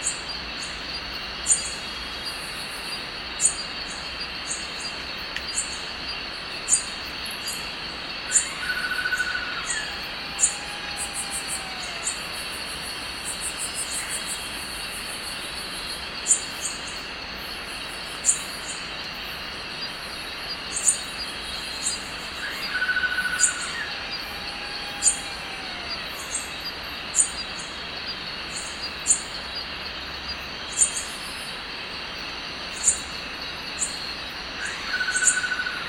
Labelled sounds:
Javan Frogmouth (Batrachostomus javensis)
- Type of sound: song